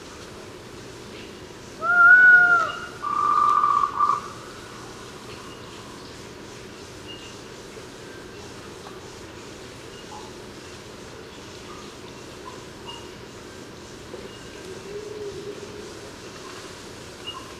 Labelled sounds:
Brown Wood Owl (Strix leptogrammica)
- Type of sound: song
- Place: Lalashan, Taiwan
- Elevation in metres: 1400
- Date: 2021-04-07 02:00
- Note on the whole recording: Typical call at 0:48